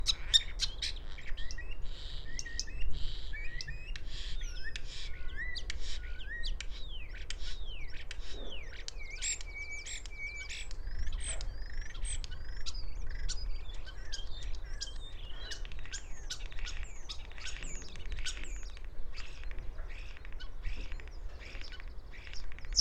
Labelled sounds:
Common Starling (Sturnus vulgaris)
- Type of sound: imitation, song
- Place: Castlegregory, Kerry, County Kerry, Ireland
- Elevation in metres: 10
- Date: 2022-04-10 10:00
- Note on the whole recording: Mimicry of curlew, redshank, golden plover, etc